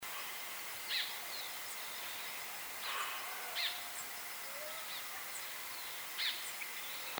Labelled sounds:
Crimson-backed Tanager (Ramphocelus dimidiatus)
- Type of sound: call
- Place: Veredas Cayapal/Buenavista/Anatoli (Puerto Lleras-Cachipay), La Mesa, Cundinamarca, Colombia
- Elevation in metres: 1650
- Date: 2000-05-31